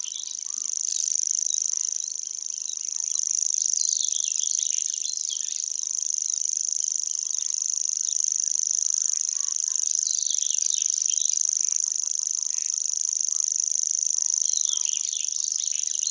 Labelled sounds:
Common Grasshopper Warbler (Locustella naevia)
- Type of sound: song